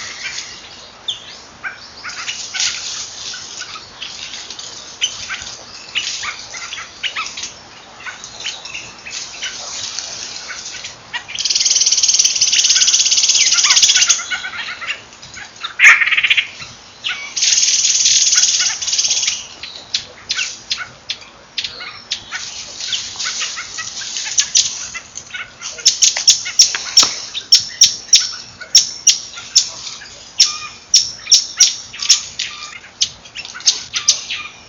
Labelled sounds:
Snowy-throated Babbler (Stachyris oglei)